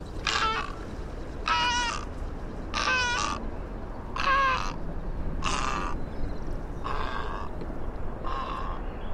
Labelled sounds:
Great Egret (Ardea alba)
- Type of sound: alarm call, flight call
- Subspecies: egretta
- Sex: female
- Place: Mx, Distrito Federal, Xochimilco, Mexico
- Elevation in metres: 2200
- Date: 2015-11-14 10:30